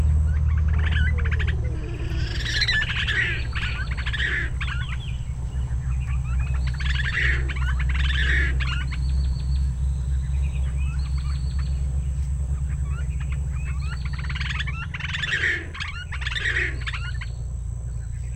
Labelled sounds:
Black Crake (Zapornia flavirostra)
- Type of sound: call
- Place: Queen Elizabeth National Park, Bushenyi, Western Region, Uganda
- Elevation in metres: 950
- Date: 2020-03-10 09:00